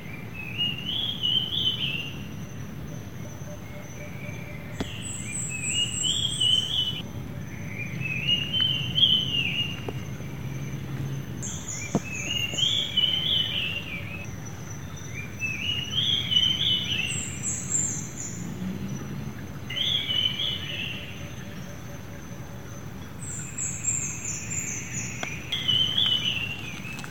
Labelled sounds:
Yellow-wattled Bulbul (Poliolophus urostictus)
- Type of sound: song
- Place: Mount Makiling, Luzon, Philippines
- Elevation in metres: 1000
- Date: 2016-02-19 05:00